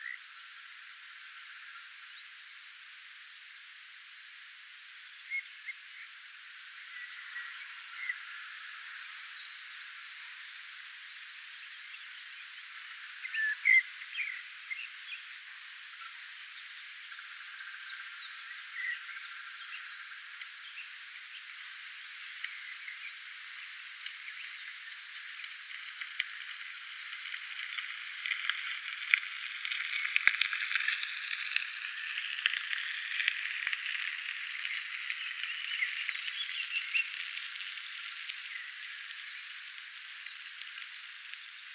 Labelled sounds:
Great Tit (Parus major)
- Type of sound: call